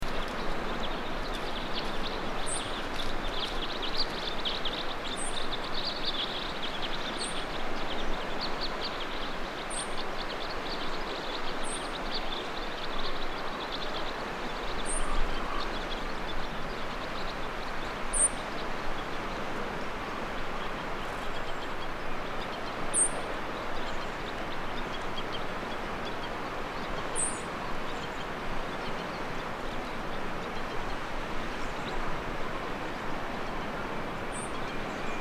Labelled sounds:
Sooty Fox Sparrow (Passerella unalaschcensis)
- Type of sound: flight call
- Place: Tower Point, Metchosin, Vancouver Island, BC, Canada
- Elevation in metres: 5
- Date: 2012-11-12 08:15